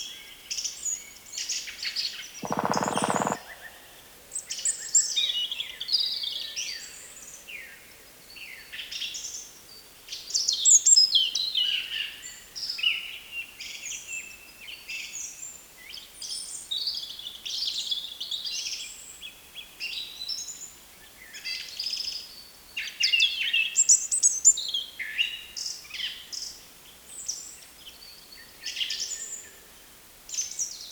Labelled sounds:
Eurasian Three-toed Woodpecker (Picoides tridactylus)
- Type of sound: drumming